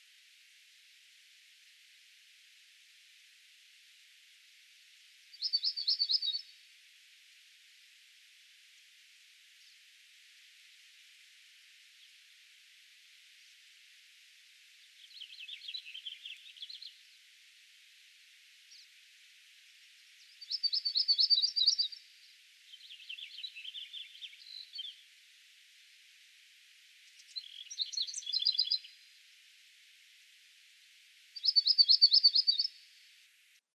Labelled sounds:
Audubon's Warbler (Setophaga auduboni)
- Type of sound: song